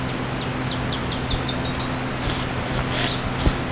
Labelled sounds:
Black-crested Warbler (Myiothlypis nigrocristata)
- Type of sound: song
- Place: Reserva Pasachoa, Pichincha, Ecuador
- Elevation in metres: 3250
- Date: 1991-02-17